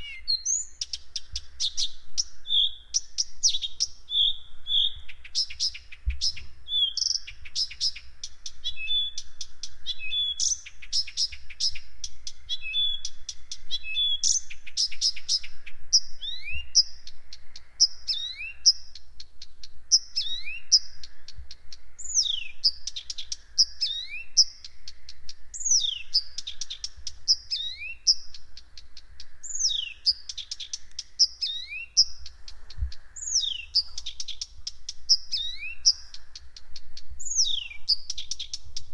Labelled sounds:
Blyth's Reed Warbler (Acrocephalus dumetorum)